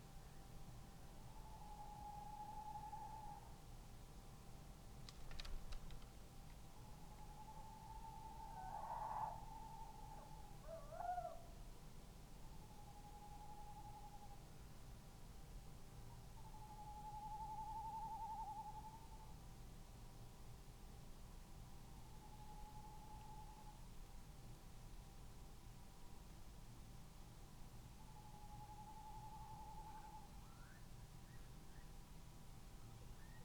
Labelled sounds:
Tawny Owl (Strix aluco)